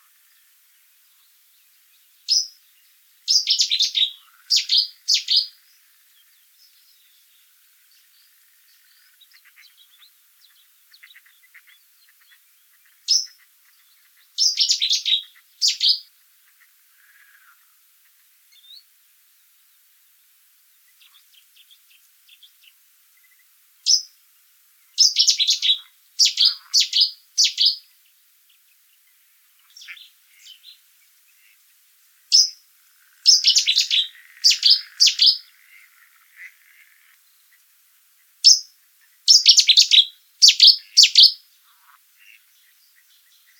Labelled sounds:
Cetti's Warbler (Cettia cetti)
- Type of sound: song
- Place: Grosseto, Provincia di Grosseto, Toscana, Italy
- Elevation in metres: 0
- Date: 2016-03-22 04:00